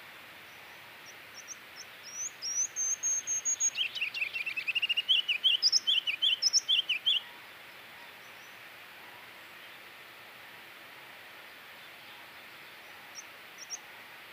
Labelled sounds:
Ruby-crowned Kinglet (Corthylio calendula)
- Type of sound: song